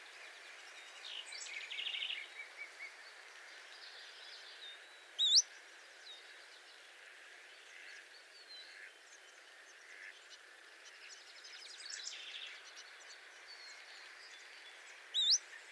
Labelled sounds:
Pacific-slope Flycatcher (Empidonax difficilis)